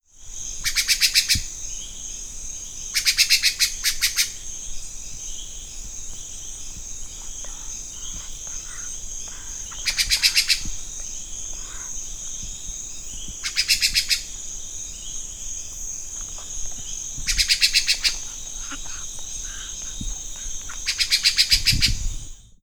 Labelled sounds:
Pale-breasted Thrush (Turdus leucomelas)
- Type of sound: call
- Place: Roura, Montagne des Chevaux, French Guiana
- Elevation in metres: 110
- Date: 2020-04-01 18:00